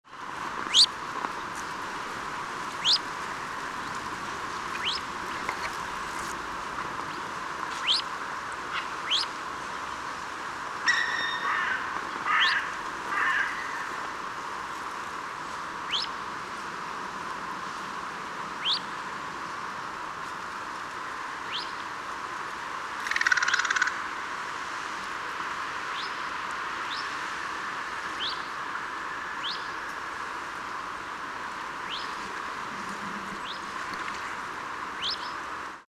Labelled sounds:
Mandarin Duck (Aix galericulata)
- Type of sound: song
- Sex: male
- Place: Warszawa, Warszawa, mazowieckie, Poland
- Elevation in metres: 80
- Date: 2018-03-17 17:00
- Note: strong wind